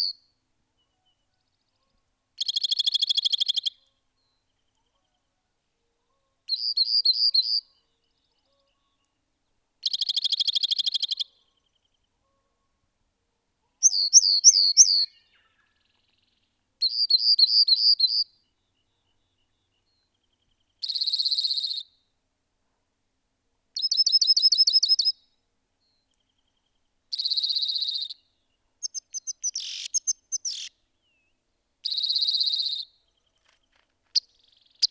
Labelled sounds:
Rock Wren (Salpinctes obsoletus)
- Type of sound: song